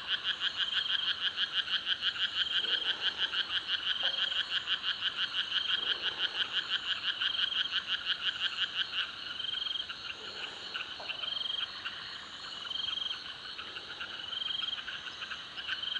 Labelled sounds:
Broad-palmed Frog (Litoria latopalmata)
- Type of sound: advertisement call